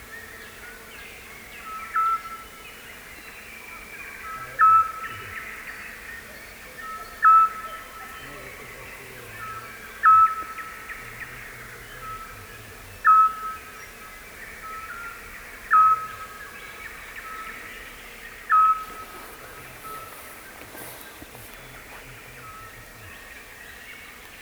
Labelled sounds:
Eurasian Scops Owl (Otus scops)
- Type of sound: song